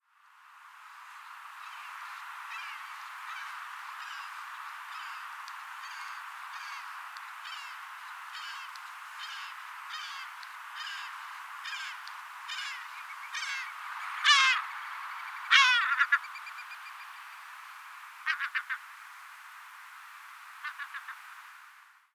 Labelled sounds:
Kelp Gull (Larus dominicanus)
- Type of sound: call, flight call
- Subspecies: dominicanus
- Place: Desembocadura Estero La Palmilla (Cahuil), Chile
- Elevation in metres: 0
- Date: 2019-01-27 06:00